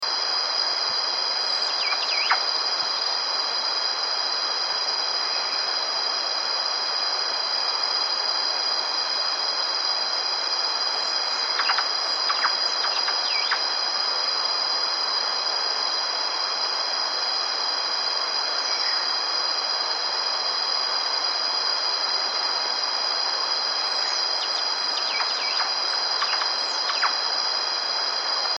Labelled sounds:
Grey Cuckooshrike (Ceblepyris caesius)
- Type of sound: call
- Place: Mt Sheba, South Africa
- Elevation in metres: 1700
- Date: 2009-12-30 13:26